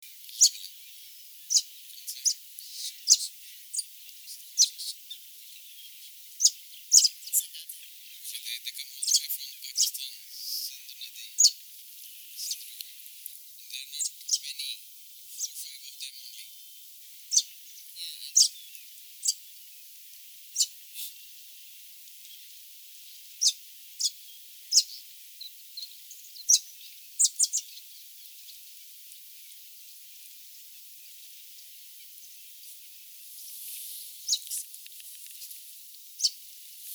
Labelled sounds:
Sind Sparrow (Passer pyrrhonotus)
- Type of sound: call
- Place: Sultanpur Bird Sanctuary, India
- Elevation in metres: 220
- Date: 2018-01-16 09:00